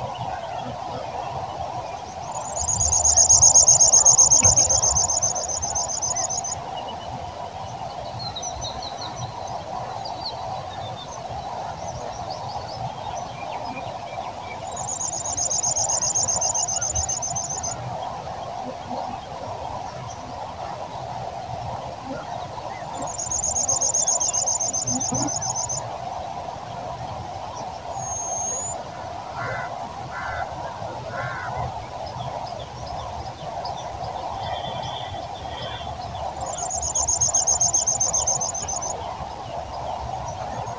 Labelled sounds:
Jerdon's Bush Lark (Mirafra affinis)